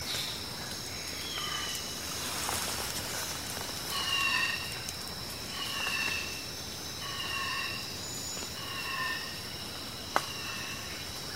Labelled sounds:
Red-throated Caracara (Ibycter americanus)
- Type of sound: call
- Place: Paragominas, PA, Brazil, Bacia 147
- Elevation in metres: 147
- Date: 2010-08-07 07:13